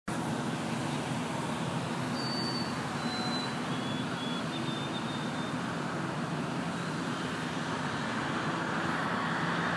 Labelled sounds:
White-throated Sparrow (Zonotrichia albicollis)
- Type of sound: song
- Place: Chicago, Cook, Illinois, United States
- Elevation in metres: 180
- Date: 2013-07-03 13:23
- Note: Recording was converted from an iPhone voice memo to .mp3 format. Bird was singing from high in canopy in a lushly landscaped lakefront park